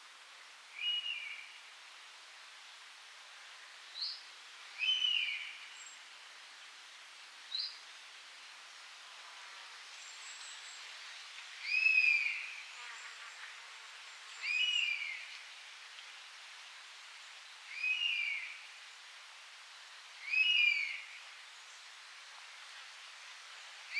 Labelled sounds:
European Honey Buzzard (Pernis apivorus)
- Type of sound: flight call